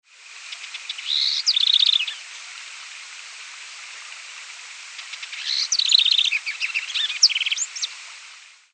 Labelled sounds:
House Wren (Troglodytes aedon)
- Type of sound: song
- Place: Serrania Caracoles, Maldonado, Uruguay
- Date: 2003-08-20